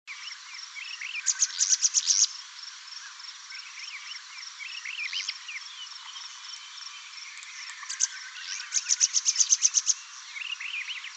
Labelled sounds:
Tawny-flanked Prinia (Prinia subflava)
- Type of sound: call
- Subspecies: melanorhyncha
- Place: Del Monte Estate (south), Thika, Kenya
- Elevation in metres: 1350
- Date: 2014-11-11 11:45